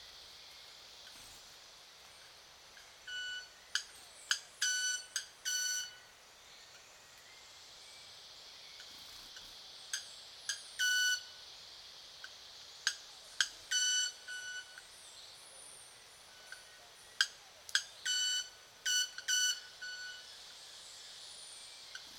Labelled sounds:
Club-winged Manakin (Machaeropterus deliciosus)
- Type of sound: song